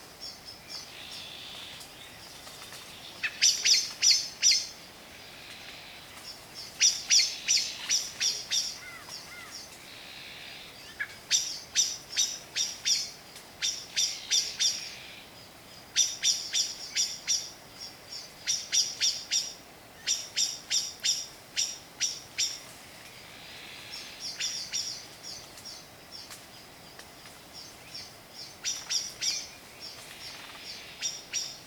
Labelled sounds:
Common Blackbird (Turdus merula)
- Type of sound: alarm call